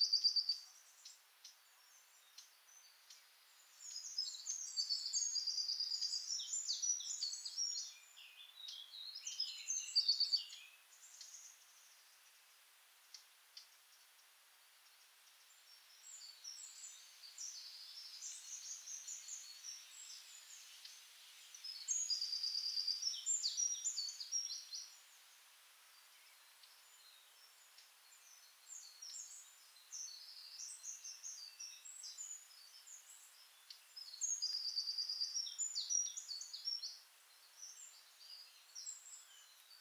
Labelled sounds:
Eurasian Wren (Troglodytes troglodytes)
- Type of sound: song